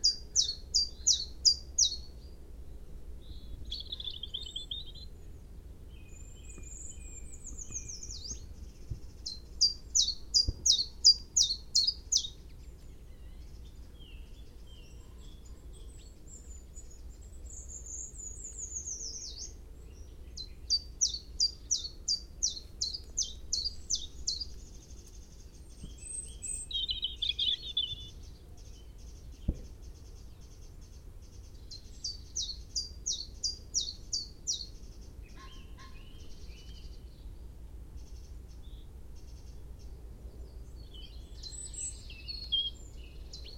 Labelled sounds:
Common Chiffchaff (Phylloscopus collybita)
- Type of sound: song